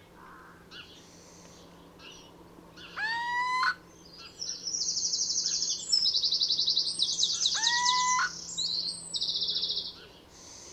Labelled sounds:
Little Owl (Athene noctua)